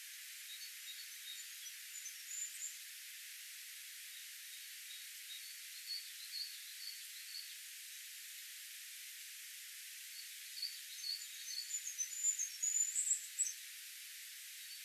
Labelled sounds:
Goldcrest (Regulus regulus)
- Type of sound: song